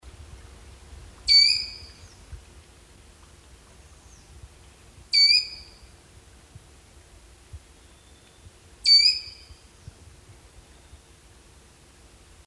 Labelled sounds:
Santa Marta Antpitta (Grallaria bangsi)
- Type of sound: call
- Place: Magdalena: San Lorenzo ridge, Sierra Nevada de Santa Marta, Colombia
- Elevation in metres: 2200
- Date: 2007-02-09 09:45
- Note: Humid forest. Krabbe (2008) cut 9. Tape reference: B 31-32